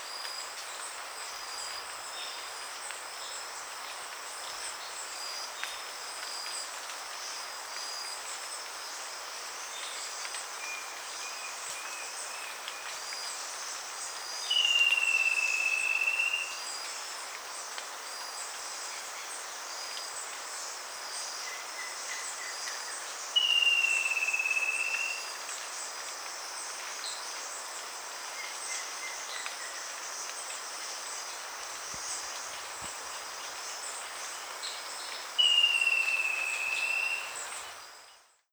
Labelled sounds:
Rufous-capped Antthrush (Formicarius colma)
- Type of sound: song